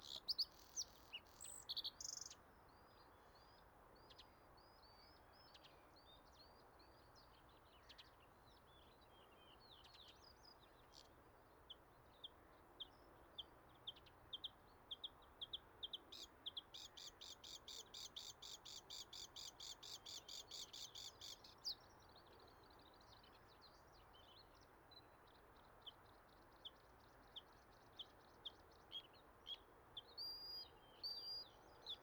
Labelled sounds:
Bluethroat (Luscinia svecica)
- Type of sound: song
- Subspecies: svecica
- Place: Irkutsk, Gorod Irkutsk, Irkutskaya oblast', Russian Federation
- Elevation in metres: 420
- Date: 2019-06-17 08:00